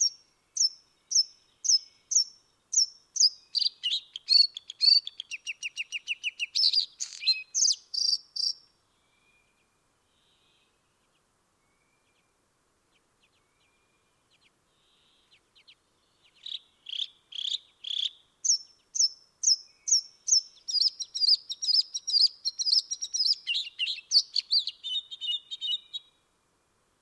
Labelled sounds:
Bluethroat (Luscinia svecica)
- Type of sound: song